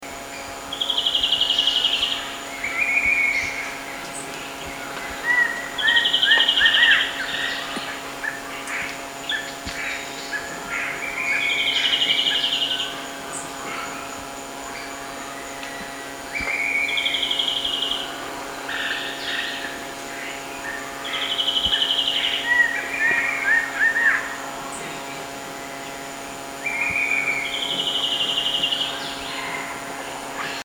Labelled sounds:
Trilling Gnatwren (Ramphocaenus melanurus)
- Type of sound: song
- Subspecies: albiventris
- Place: Amajari, State of Roraima, Brazil
- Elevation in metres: 130
- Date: 2019-02-06 07:00